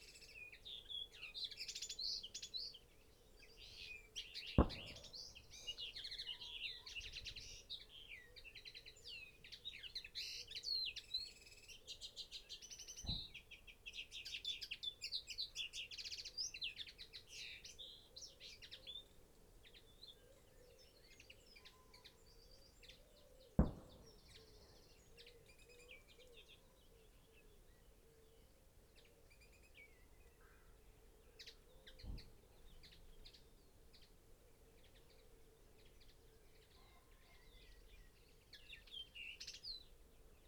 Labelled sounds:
Common Linnet (Linaria cannabina)
- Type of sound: song